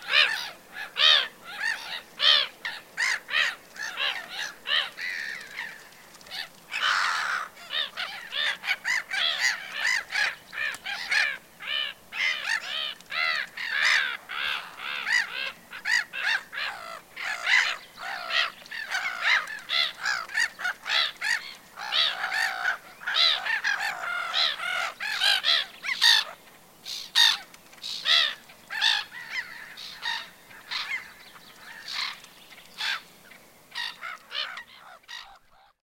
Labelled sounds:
Black-headed Gull (Chroicocephalus ridibundus)